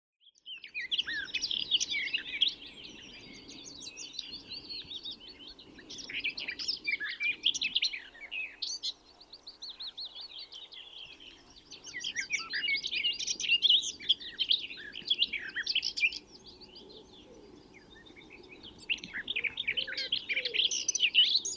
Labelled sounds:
Garden Warbler (Sylvia borin)
- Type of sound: song
- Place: Nes, Ringsaker, County of Hedmark, Norway
- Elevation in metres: 260
- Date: 2018-05-15 08:25